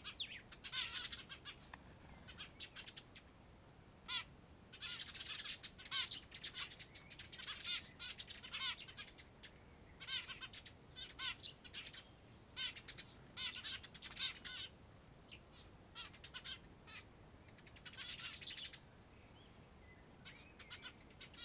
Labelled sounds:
Eurasian Tree Sparrow (Passer montanus)